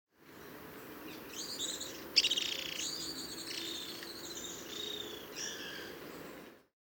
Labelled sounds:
Panamanian Tyrannulet (Phylloscartes flavovirens)
- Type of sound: call
- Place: Metropolitan Park, Panama city, Panama
- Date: 2015-02-24 9:00